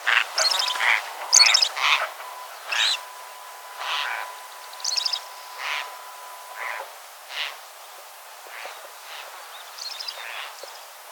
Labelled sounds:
Eurasian Hoopoe (Upupa epops)
- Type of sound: flight call
- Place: Bezouce, Gard, Occitanie, France
- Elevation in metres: 70
- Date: 2017-04-10 20:00